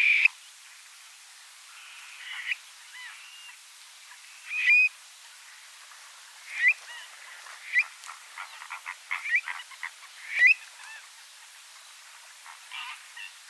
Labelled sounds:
Eurasian Stone-curlew (Burhinus oedicnemus)